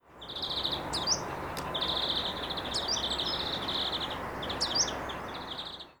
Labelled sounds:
Hume's Leaf Warbler (Phylloscopus humei)
- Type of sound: call
- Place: Cordes-sur-Ciel, Tarn, Occitanie, France
- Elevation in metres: 220
- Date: 2017-02-17 08:20